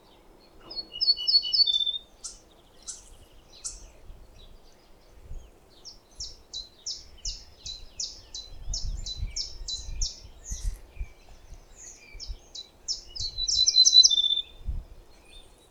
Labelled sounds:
Ortolan Bunting (Emberiza hortulana)
- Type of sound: song